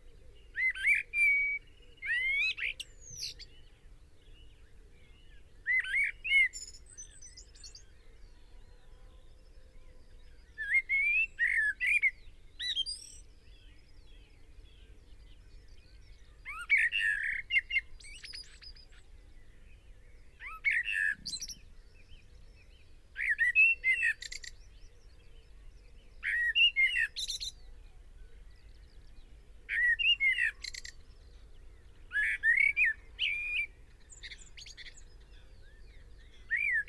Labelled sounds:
Common Blackbird (Turdus merula)
- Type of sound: song